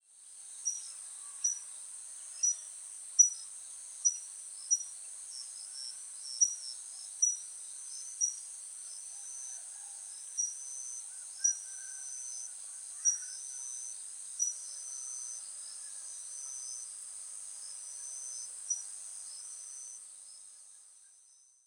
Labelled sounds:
Pale-legged Leaf Warbler (Phylloscopus tenellipes)
- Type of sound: call
- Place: Nong Yao, Tha Ngon, Vientiane Prefecture, Laos
- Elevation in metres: 180
- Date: 2024-02-03 07:30